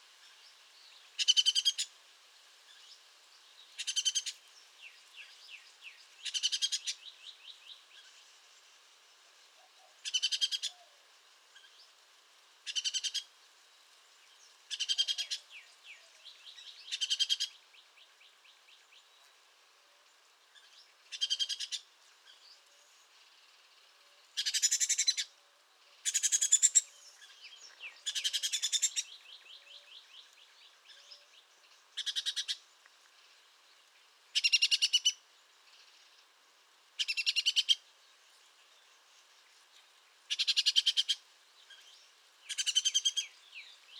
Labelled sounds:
Bullock's Oriole (Icterus bullockii)
- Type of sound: begging call